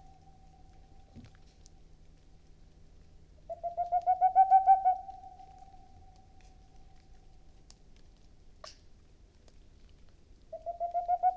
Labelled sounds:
Boreal Owl (Aegolius funereus)
- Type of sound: song